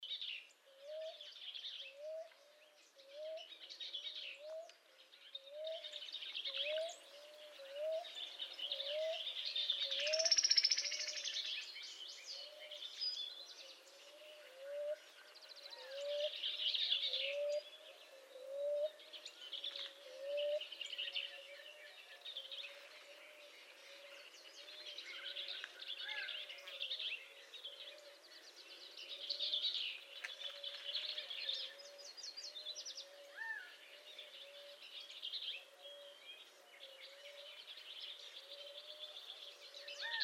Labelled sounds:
Common Ground Dove (Columbina passerina)
- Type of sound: song
- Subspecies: pallescens
- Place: San Bernardino National Wildlife Refuge, Cochise County, Arizona, United States
- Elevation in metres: 1100
- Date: 2015-05-25 07:21
- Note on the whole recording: singing from high in a tall mesquite